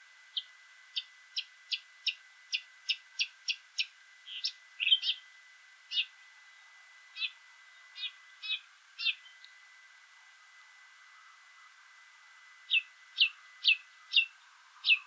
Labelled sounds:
Marsh Warbler (Acrocephalus palustris)
- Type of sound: song